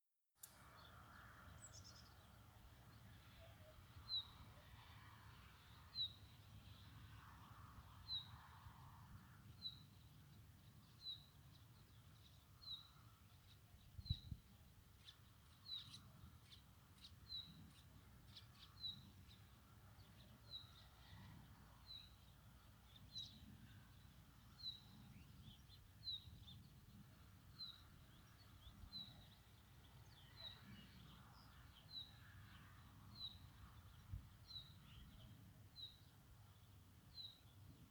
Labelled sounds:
Common Chaffinch (Fringilla coelebs)
- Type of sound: call
- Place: Casével, Castro Verde, Beja, Portugal
- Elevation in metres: 180
- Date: 2019-04-19 19:30